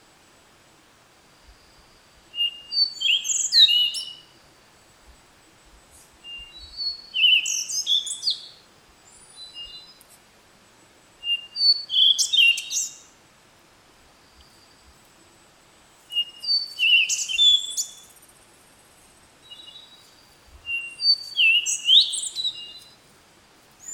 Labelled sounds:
Rufous-brown Solitaire (Cichlopsis leucogenys)
- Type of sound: song